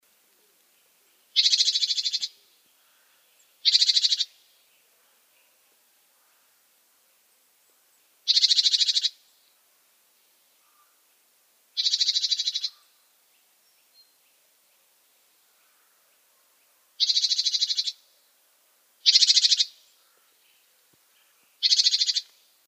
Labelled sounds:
Great Tit (Parus major)
- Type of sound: call
- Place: Beacon Hill, Northumberland, United Kingdom
- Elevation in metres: 186
- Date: 2011-01-18 10:00